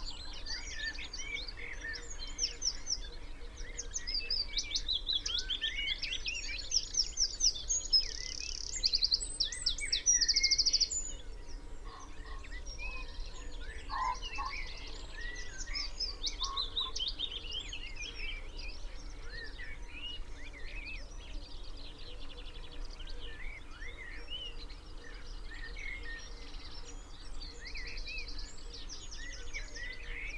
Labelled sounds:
Eurasian Wren (Troglodytes troglodytes)
- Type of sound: song